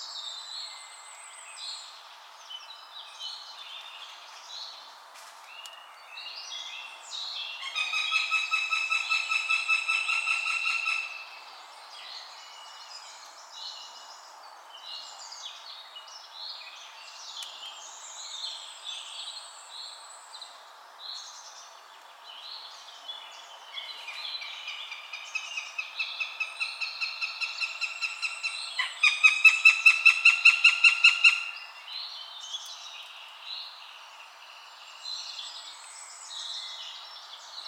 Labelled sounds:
Northern Goshawk (Accipiter gentilis)
- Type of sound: call